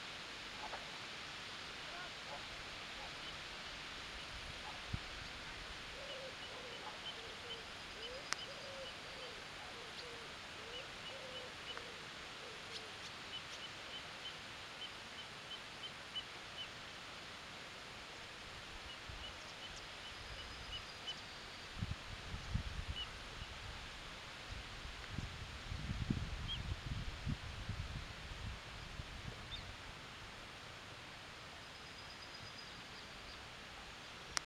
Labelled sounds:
Little Ringed Plover (Charadrius dubius)
- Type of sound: call